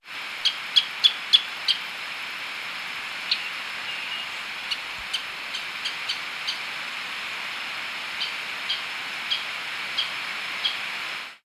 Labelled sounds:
Grey-capped Flycatcher (Myiozetetes granadensis)